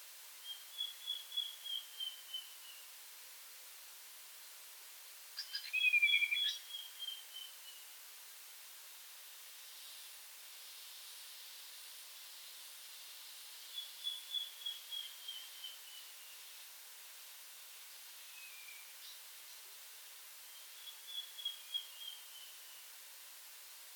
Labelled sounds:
Black-faced Antbird (Myrmoborus myotherinus)
- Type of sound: song